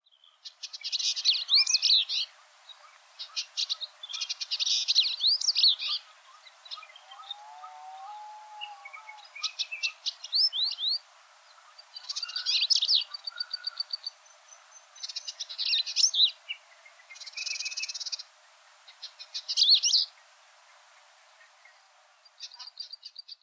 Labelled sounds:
Village Indigobird (Vidua chalybeata)
- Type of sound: call
- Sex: male
- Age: adult
- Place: JB Marks Local Municipality (near Quest Mine), Southern DC, North West, South Africa
- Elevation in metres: 1400
- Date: 2020-12-27 16:30
- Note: Calling from top of thorn tree